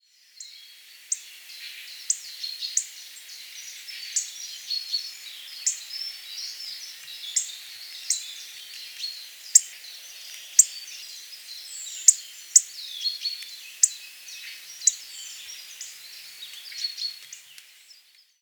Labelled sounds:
Hawfinch (Coccothraustes coccothraustes)
- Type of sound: call, song
- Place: Verdalsora, Verdal, Nord-Trøndelag, Norway
- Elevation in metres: 0
- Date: 2015-04-27 06:30